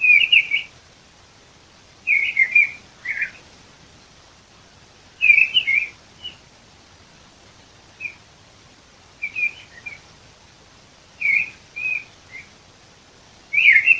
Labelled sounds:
Mistle Thrush (Turdus viscivorus)
- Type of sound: song